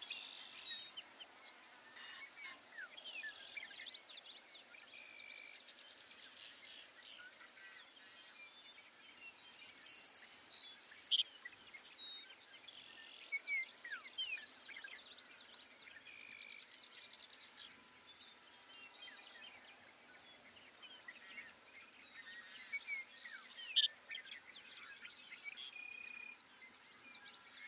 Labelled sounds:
Savannah Sparrow (Passerculus sandwichensis)
- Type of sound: song